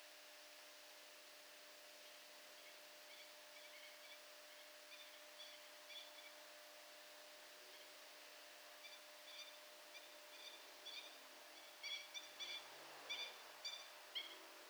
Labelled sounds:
Black-winged Stilt (Himantopus himantopus)
- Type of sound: nocturnal flight call
- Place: Aljarafe (near Sanlúcar la Mayor), Sevilla, Andalucía, Spain
- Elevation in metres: 140
- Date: 2023-01-05 04:50